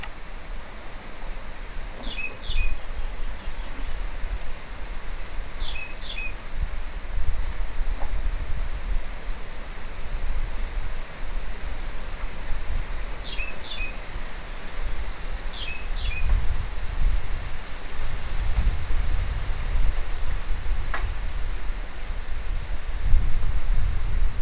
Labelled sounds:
Small Ground Finch (Geospiza fuliginosa)
- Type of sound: song
- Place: Islas Galápagos, Ecuador
- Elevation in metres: 320
- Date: 2018-11-09 09:00